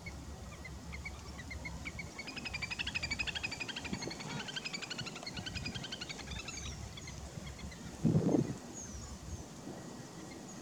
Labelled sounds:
Little Grebe (Tachybaptus ruficollis)
- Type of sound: song